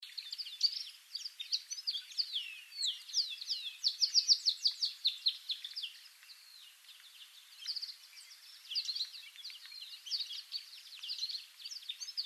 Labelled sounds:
Atlantic Canary (Serinus canaria)
- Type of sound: song
- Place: Las Lajas (near Adeje), Santa Cruz de Tenerife, Canarias, Spain
- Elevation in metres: 2100
- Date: 2019-02-27 14:00
- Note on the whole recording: Several birds are singing together